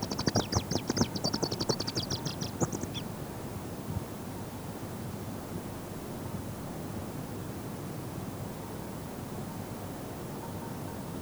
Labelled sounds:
Bright-rumped Yellow Finch (Sicalis uropigyalis)
- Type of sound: song